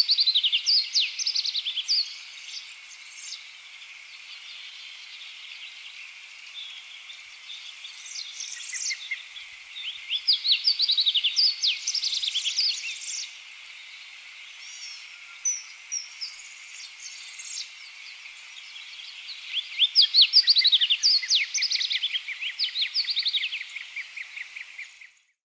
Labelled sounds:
Black-lored Yellowthroat (Geothlypis auricularis)
- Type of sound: song